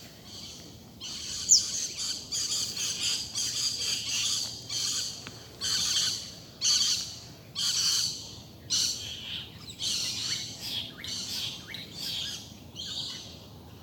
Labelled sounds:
Red-collared Lorikeet (Trichoglossus rubritorquis)
- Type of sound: flight call
- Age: adult
- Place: Tiwi, City of Darwin, Northern Territory, Australia
- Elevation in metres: 10
- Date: 2021-09-16 07:57